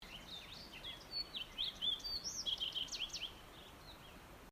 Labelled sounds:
Thick-billed Fox Sparrow (Passerella megarhyncha)
- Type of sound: song
- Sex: male
- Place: Swauger Creek, Mono County, California, United States
- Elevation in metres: 2600
- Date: 2016-06-09 18:00
- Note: Singing from tops of low riparian willow shrubs in an aspen dominated canyon flanked by sagebrush and medium density conifers on the hillsides. Bird was about 35' away